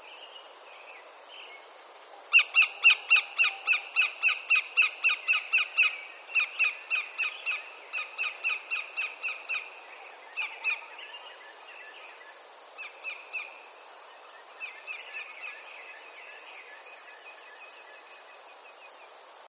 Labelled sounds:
Greater Yellowlegs (Tringa melanoleuca)
- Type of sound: call